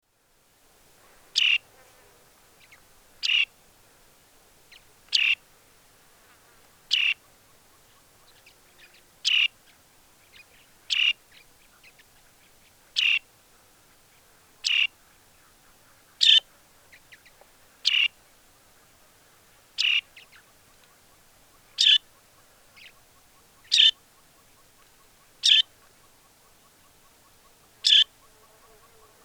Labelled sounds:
Great Grey Shrike (Lanius excubitor)
- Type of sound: song
- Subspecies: leucopygos
- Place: Mbacke, Diourbel Region, Senegal
- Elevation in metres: 50
- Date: 2018-12-28 18:00
- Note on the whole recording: songs from the same bird as in XC454628